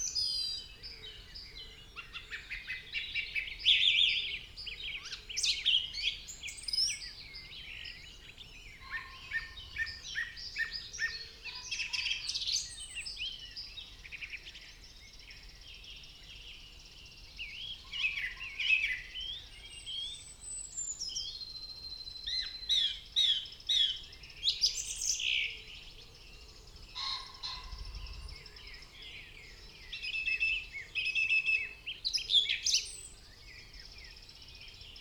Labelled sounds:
Song Thrush (Turdus philomelos)
- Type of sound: song